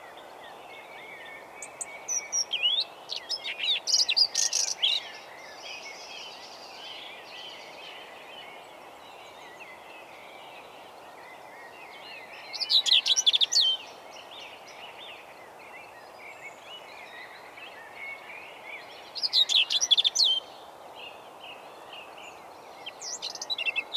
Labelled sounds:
Common Whitethroat (Curruca communis)